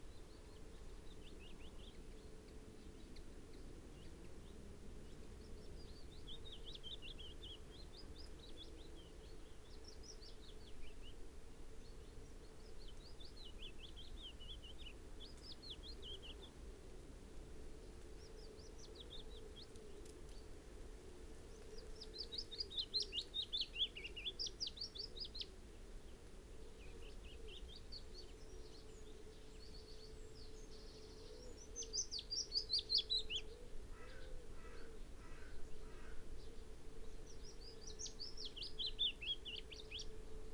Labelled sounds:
Willow Warbler (Phylloscopus trochilus)